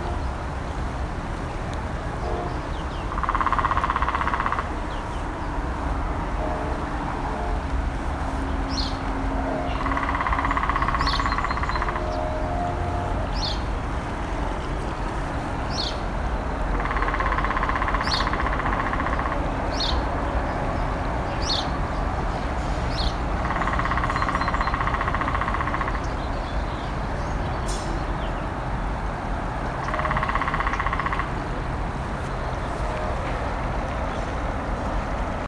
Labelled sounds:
Nuttall's Woodpecker (Dryobates nuttallii)
- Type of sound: drumming